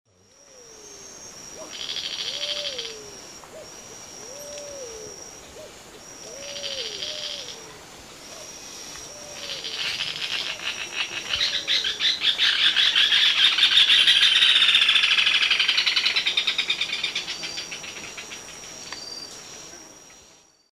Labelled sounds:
White-bellied Spinetail (Mazaria propinqua)
- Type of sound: call, song
- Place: Pastaza: Kapawi area, left bank Río Pastaza, Ecuador
- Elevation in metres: 250
- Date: 2001-01-15